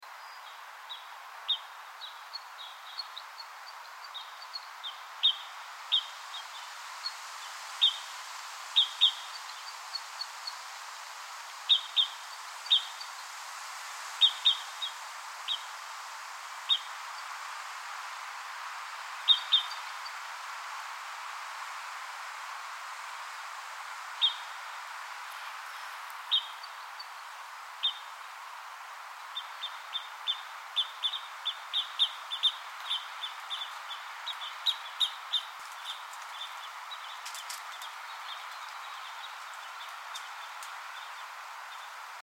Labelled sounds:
Parrot Crossbill (Loxia pytyopsittacus)
- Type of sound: flight call
- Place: De Lutte, Losser, Overijssel, Netherlands
- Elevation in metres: 30
- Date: 2017-10-23 11:00